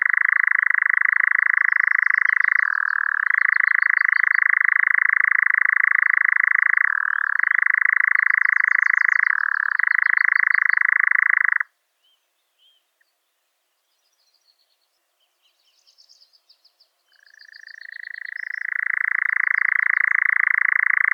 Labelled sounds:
European Nightjar (Caprimulgus europaeus)
- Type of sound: song